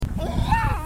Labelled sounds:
Great Black-backed Gull (Larus marinus)
- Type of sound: alarm call
- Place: Sable Island National Park Reserve, Canada
- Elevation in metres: 10
- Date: 2018-06-02 10:00